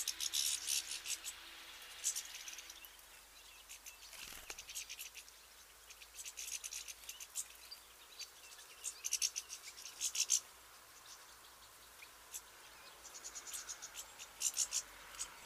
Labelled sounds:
European Goldfinch (Carduelis carduelis)